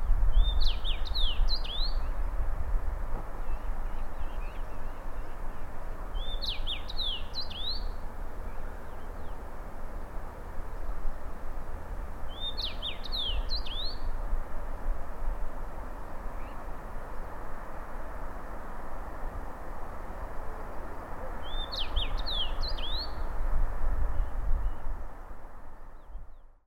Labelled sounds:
Common Rosefinch (Carpodacus erythrinus)
- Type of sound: song